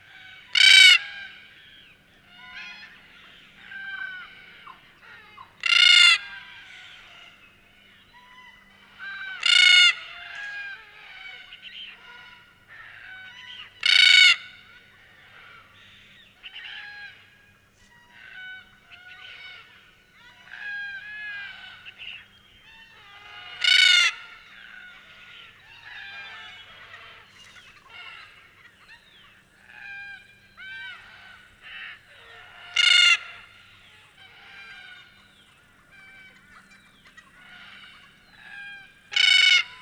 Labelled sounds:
Red-tailed Black Cockatoo (Calyptorhynchus banksii)
- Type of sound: call